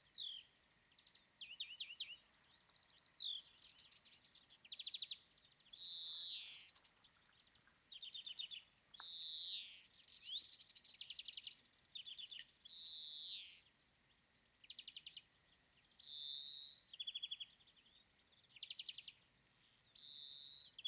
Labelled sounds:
European Greenfinch (Chloris chloris)
- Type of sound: song